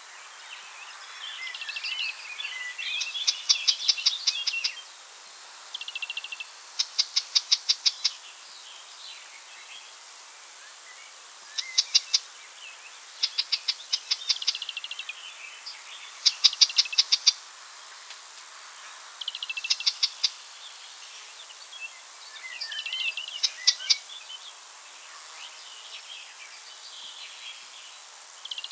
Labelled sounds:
Red-backed Shrike (Lanius collurio)